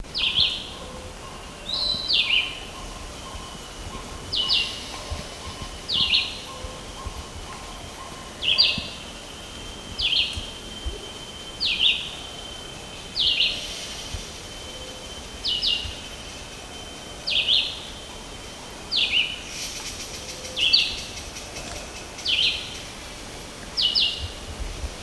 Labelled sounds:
Red-eyed Vireo (Vireo olivaceus)
- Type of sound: song
- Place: Noel Kempff Mercado National Park, El Ecanto, Bolivia
- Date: 2002-11-01 08:40
- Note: Distance to mike: 30 m. series of two-note songs. Habitat: Evergreen lowland forest, Terra firme forest. Ref: NKM03B86